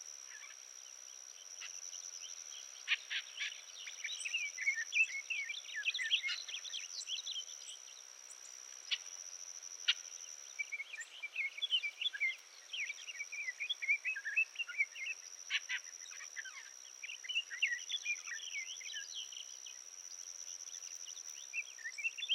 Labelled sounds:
Scott's Oriole (Icterus parisorum)
- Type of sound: subsong